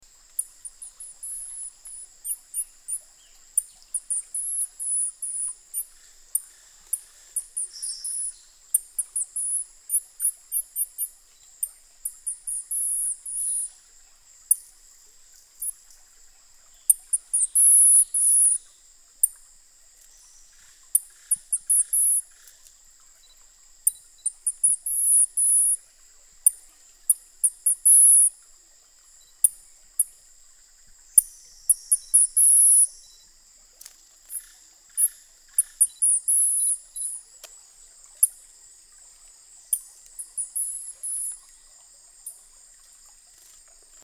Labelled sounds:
Pectoral Sparrow (Arremon taciturnus)
- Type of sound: call, song
- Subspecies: taciturnus
- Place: Mitu, Vaupes, Colombia
- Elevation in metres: 190
- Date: 2011-06-09 14:00
- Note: multiple call types and song in response to playback